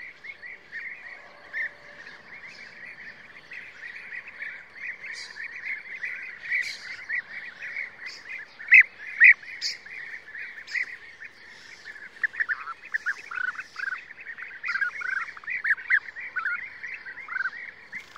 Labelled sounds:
European Bee-eater (Merops apiaster)
- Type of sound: call